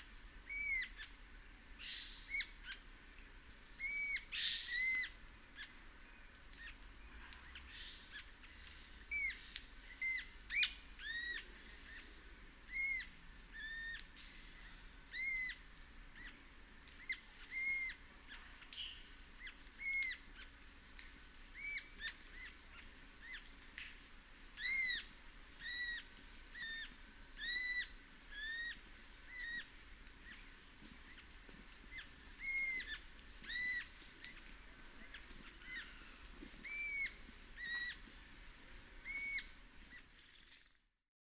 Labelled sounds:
Rufous-tailed Jacamar (Galbula ruficauda)
- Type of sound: call